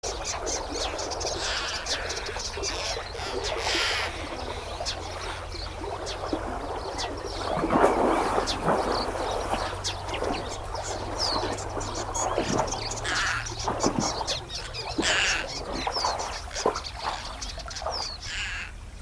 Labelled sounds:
European Roller (Coracias garrulus)
- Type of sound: flight call
- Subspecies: semenowi
- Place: Jizzakh District, Jizzakh Province, Uzbekistan
- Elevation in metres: 300
- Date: 2014-05-07 08:00